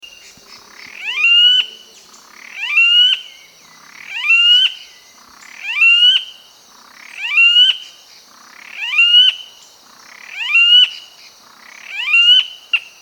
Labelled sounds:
Blackish Rail (Pardirallus nigricans)
- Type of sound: call
- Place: Campo mourao, estado do Paraná., Brazil
- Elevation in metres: 700
- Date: 2012-06-29
- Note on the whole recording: Não avistada/unseen